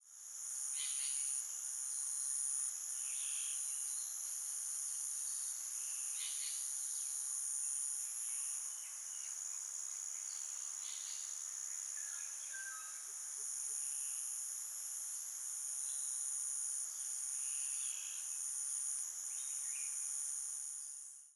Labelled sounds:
Andaman Treepie (Dendrocitta bayleii)
- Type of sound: call
- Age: adult
- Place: Kalatang, South Andaman County, Andaman and Nicobar Islands, India
- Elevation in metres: 90
- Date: 2022-12-12 08:00